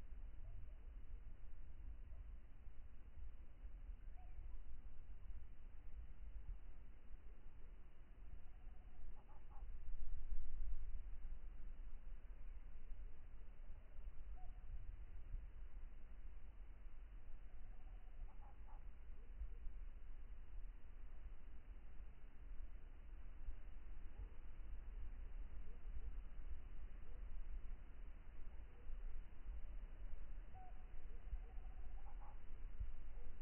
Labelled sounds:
Tropical Screech Owl (Megascops choliba)